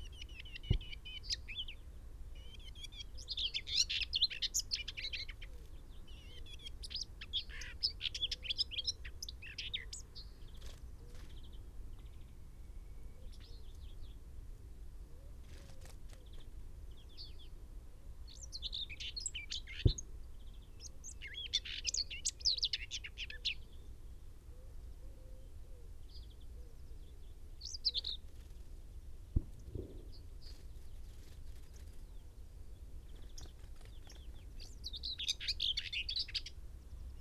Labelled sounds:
Common Whitethroat (Curruca communis)